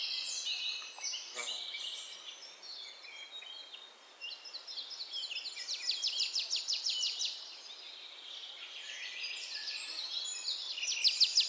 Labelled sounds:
Marsh Tit (Poecile palustris)
- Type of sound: song